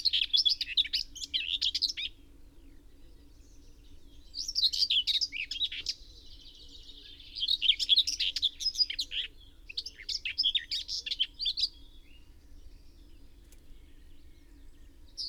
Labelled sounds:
Common Whitethroat (Curruca communis)
- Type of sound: song